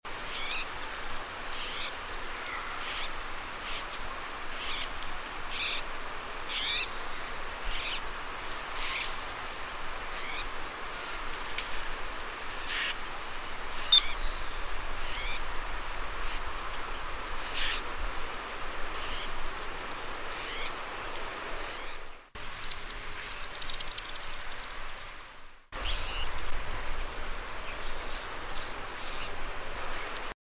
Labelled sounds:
Anna's Hummingbird (Calypte anna)
- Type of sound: song
- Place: Royal Roads University, Colwood, Vancouver Island, BC, Canada
- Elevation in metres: 30
- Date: 2012-08-25 08:56